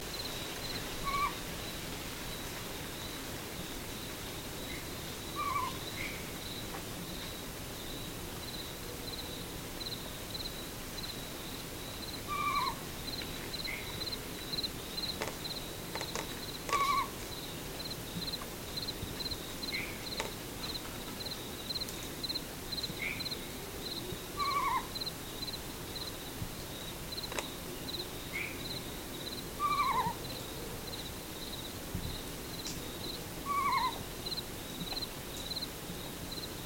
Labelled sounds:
Western Screech Owl (Megascops kennicottii)
- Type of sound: begging call
- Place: Rubio Canyon, Altadena, San Gabriel Mountains, Los Angeles County, California, United States
- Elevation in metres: 550
- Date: 2016-04-27 20:18